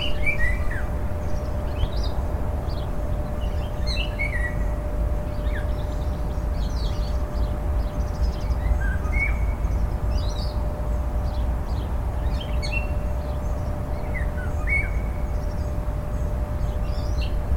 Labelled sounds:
Eurasian Golden Oriole (Oriolus oriolus)
- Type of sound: song